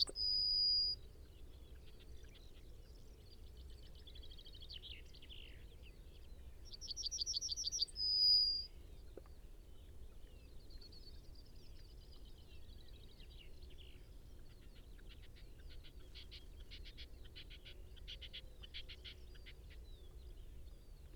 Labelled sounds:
Yellowhammer (Emberiza citrinella)
- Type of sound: song